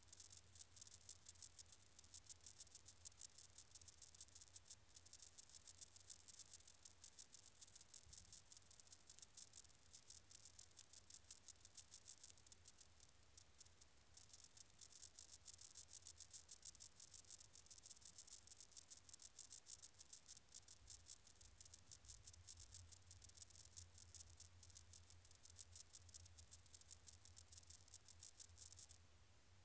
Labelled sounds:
Stripe-winged Grasshopper (Stenobothrus lineatus)